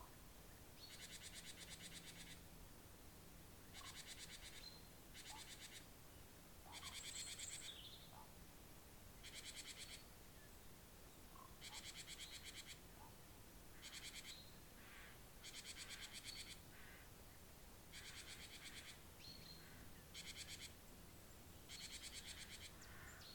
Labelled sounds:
Great Tit (Parus major)
- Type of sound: alarm call